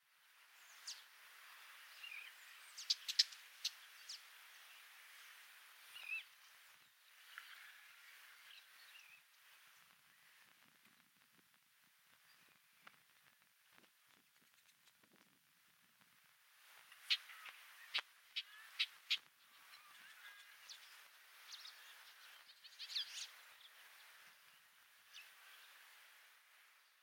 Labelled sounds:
Little Weaver (Ploceus luteolus)
- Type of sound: call
- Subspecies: luteolus
- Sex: male
- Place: Langue de Barbarie NP, Saint-Louis, Senegal
- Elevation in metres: 0
- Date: 2015-04-04 10:30
- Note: Mainly calls, also short song burst at 0:22